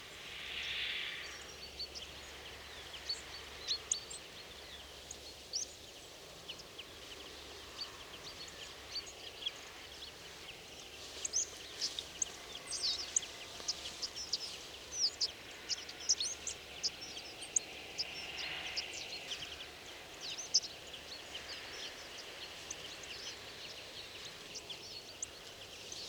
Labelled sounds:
Little Bunting (Emberiza pusilla)
- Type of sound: flight call
- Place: Héliport CROSS Gris Nez (near Audinghen), Pas-de-Calais, Hauts-de-France, France
- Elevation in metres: 50
- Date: 2022-10-31 09:00